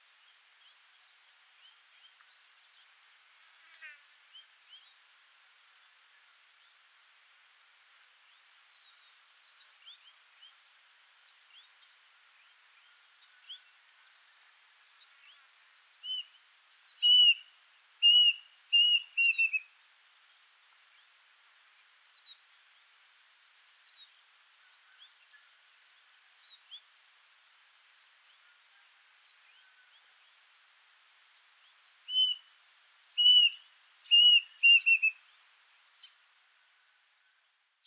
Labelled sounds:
Plaintive Cuckoo (Cacomantis merulinus)
- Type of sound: song